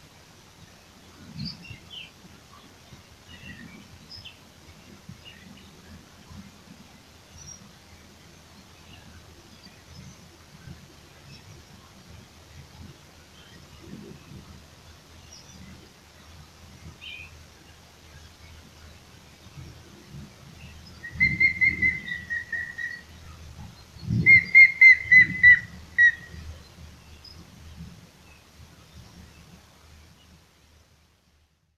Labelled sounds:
Grey-headed Woodpecker (Picus canus)